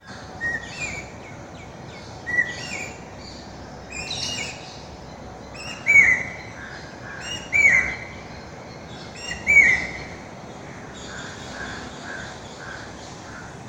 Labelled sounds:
Common Hawk-Cuckoo (Hierococcyx varius)
- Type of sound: call
- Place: Chennai Snake Park (near Chennai), Chennai, Tamil Nadu, India
- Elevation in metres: 10
- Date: 2022-01-07 09:00